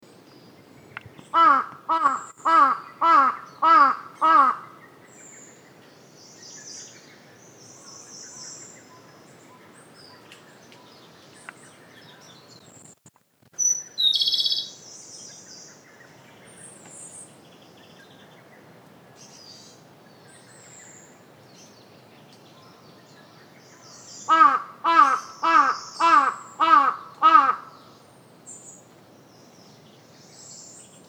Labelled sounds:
Large-billed Crow (Corvus macrorhynchos)
- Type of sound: call
- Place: Miyake-jima, lakeside (2), Japan
- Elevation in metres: 60
- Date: 2013-06-18 12:05